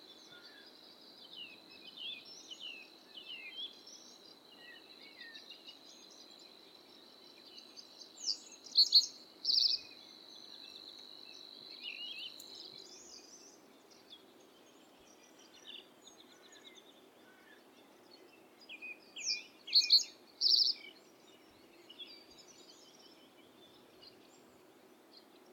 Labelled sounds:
Common Reed Bunting (Emberiza schoeniclus)
- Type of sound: begging call